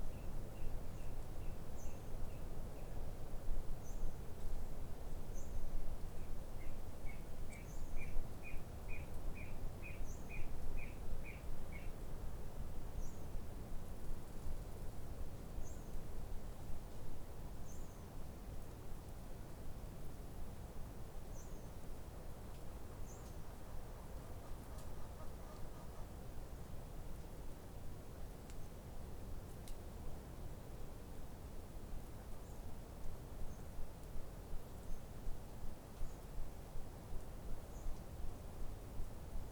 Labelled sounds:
Chatham Snipe (Coenocorypha pusilla)